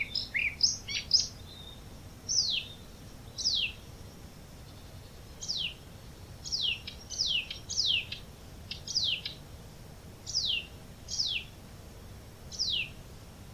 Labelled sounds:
Marsh Warbler (Acrocephalus palustris)
- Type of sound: song